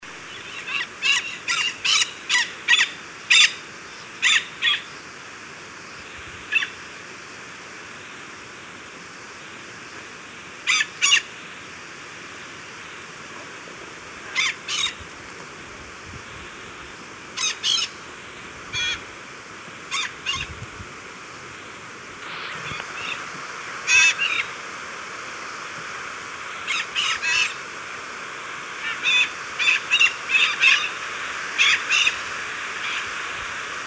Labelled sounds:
Golden-plumed Parakeet (Leptosittaca branickii)
- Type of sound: call
- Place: Zamora-Chinchipe: Quebrada Calderón, upper Río Isimanchi, Cordillera Las Lagunillas, Ecuador
- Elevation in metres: 3000
- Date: 1992-11-12 10:00